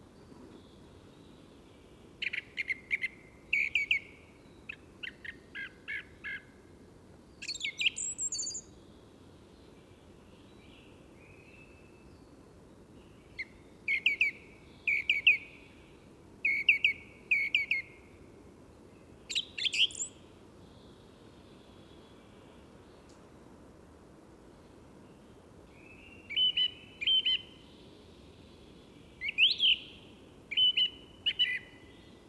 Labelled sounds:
Song Thrush (Turdus philomelos)
- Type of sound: song